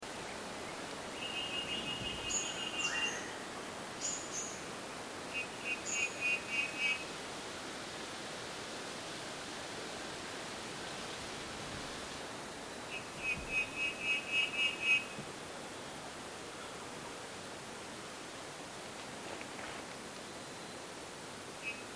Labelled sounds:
Frill-necked Monarch (Arses lorealis)
- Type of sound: song
- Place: Lockhart River, Cook Shire, Queensland, Australia
- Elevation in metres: 40
- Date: 2022-09-26 07:30
- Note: Two birds n the Greenhoose garden